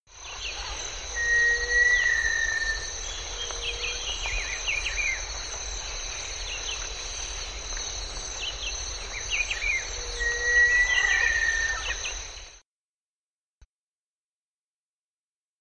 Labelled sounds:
Little Tinamou (Crypturellus soui)
- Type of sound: song
- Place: BDFFP, Amazonas state, Brazil
- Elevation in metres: 110